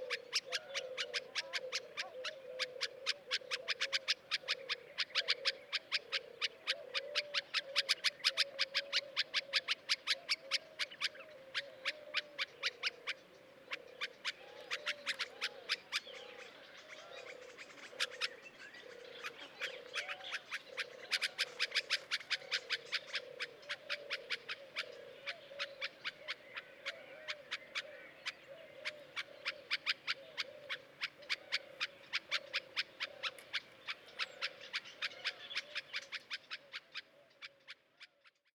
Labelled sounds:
White-eared Bulbul (Pycnonotus leucotis)
- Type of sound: alarm call